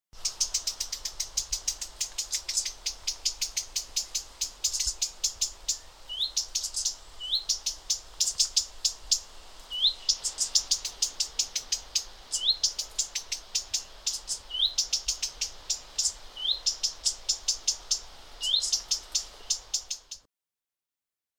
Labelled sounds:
Common Redstart (Phoenicurus phoenicurus)
- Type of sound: alarm call, begging call
- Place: Gmina Lipowiec Kościelny (near Mława), mławski, mazowieckie, Poland
- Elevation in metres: 140
- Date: 2019-06-30 15:30